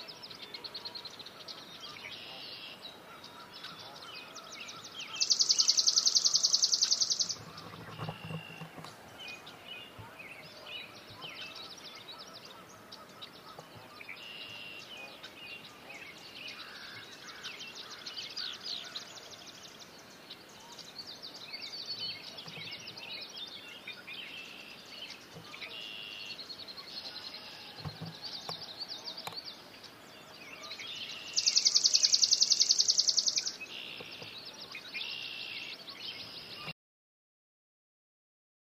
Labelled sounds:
Swamp Sparrow (Melospiza georgiana)
- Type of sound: song